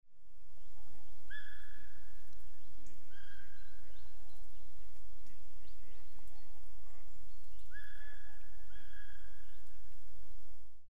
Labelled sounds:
Greater Spotted Eagle (Clanga clanga)
- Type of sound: call
- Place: Akcja Siemianowka Bird Ringing Station (near Siemianowka), Podlaskie Voivodeship, Poland
- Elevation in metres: 150
- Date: 2021-09-28 06:00